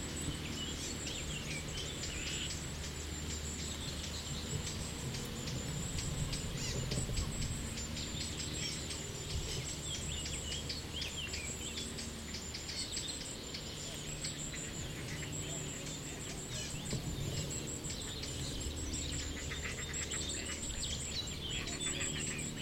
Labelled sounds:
Long-tailed Tit (Aegithalos caudatus)